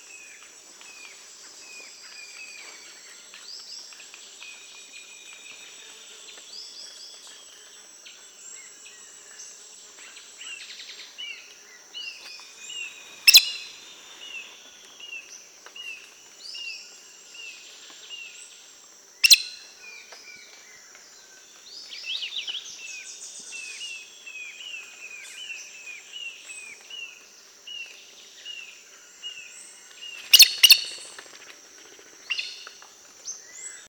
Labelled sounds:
Black-necked Aracari (Pteroglossus aracari)
- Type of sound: call